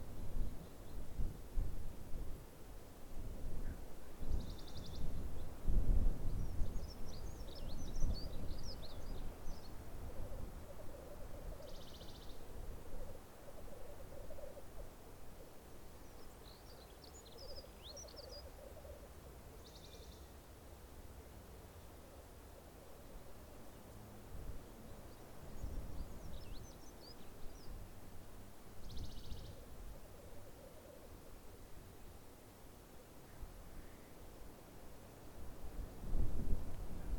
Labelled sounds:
Black Grouse (Lyrurus tetrix)
- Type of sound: song